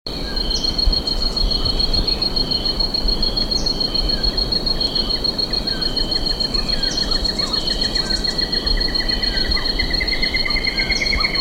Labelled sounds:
Tyrannine Woodcreeper (Dendrocincla tyrannina)
- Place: PNN Picachos, río Pato cuenca alta, Colombia
- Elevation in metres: 1300
- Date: 1997-11-01